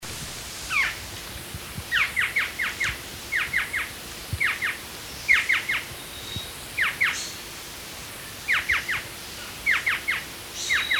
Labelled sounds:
Plain Antvireo (Dysithamnus mentalis)
- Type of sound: call
- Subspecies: napensis
- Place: Morona-Santiago: w-slope Cord. de Cutucú, Ecuador
- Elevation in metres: 1600
- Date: 2002-08-19 08:20